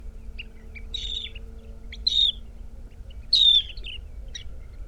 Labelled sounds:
Dunlin (Calidris alpina)
- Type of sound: flight call
- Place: Hyères, Var, Provence-Alpes-Côte d'Azur, France
- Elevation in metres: 0
- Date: 2020-04-29 20:02